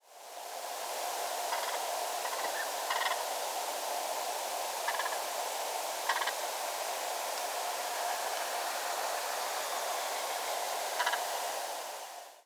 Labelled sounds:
Northern Pintail (Anas acuta)
- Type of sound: nocturnal flight call
- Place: Tarnos, Landes, Nouvelle-Aquitaine, France
- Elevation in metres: 40
- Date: 2021-01-05 01:03
- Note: Filters used : amplify, fade in, fade out, high pass filter